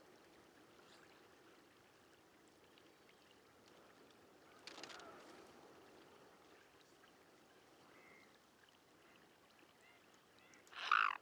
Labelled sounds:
Mute Swan (Cygnus olor)
- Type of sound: call